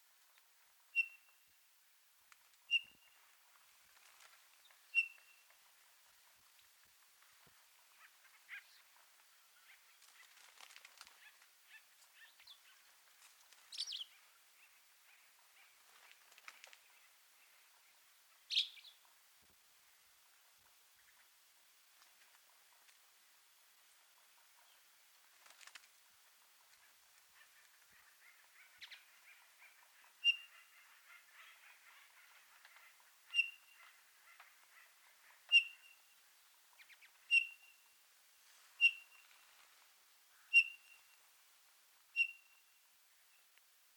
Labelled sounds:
Townsend's Solitaire (Myadestes townsendi)